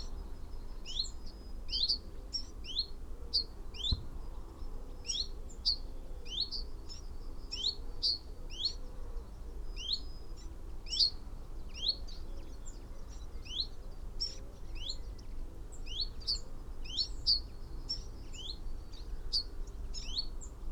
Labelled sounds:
Common Chiffchaff (Phylloscopus collybita)